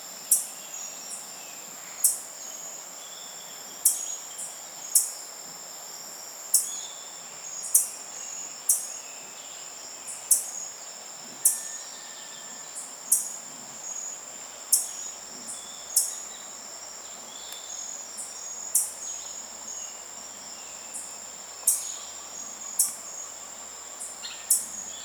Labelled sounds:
Orange-billed Sparrow (Arremon aurantiirostris)
- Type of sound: call
- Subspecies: occidentalis
- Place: Tundaloma Lodge, Esmeraldas, Ecuador
- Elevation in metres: 30
- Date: 2012-03-27 06:33
- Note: calls (sharp clicking noises)